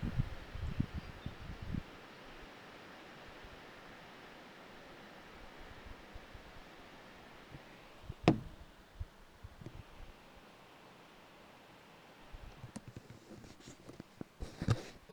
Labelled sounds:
Azores Bullfinch (Pyrrhula murina)
- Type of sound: call